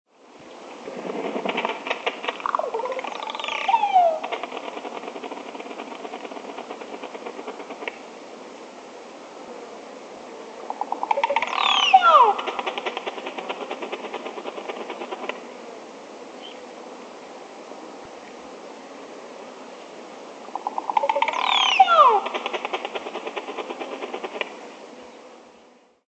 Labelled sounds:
Crested Oropendola (Psarocolius decumanus)
- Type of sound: song
- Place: Acambuco, Tartagal, Salta, Argentina
- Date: 2005-09-30